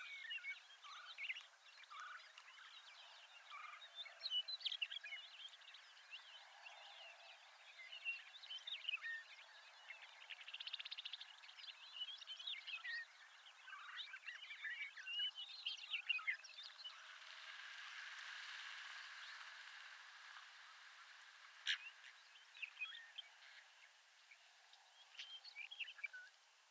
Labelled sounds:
Western Meadowlark (Sturnella neglecta)